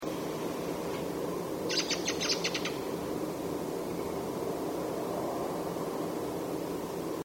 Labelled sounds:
Ring Ouzel (Turdus torquatus)
- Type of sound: nocturnal flight call
- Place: Esparreguera, Baix Llobregat, Catalunya, Spain
- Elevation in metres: 240
- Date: 2021-10-07 03:30